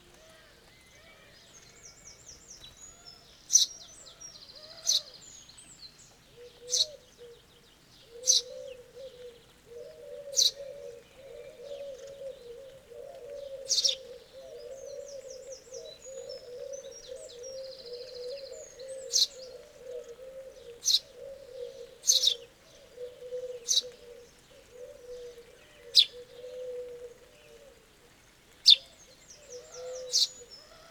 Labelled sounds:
Eurasian Tree Sparrow (Passer montanus)